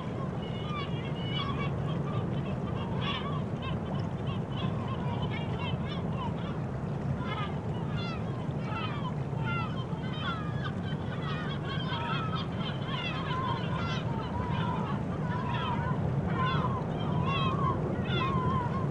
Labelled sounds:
Lesser Black-backed Gull (Larus fuscus)
- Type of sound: nocturnal flight call